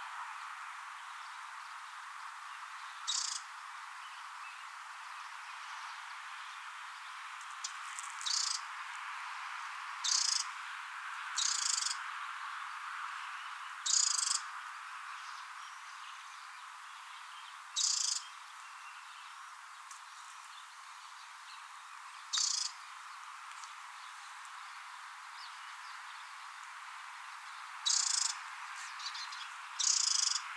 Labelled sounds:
Dusky Sunbird (Cinnyris fuscus)
- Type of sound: call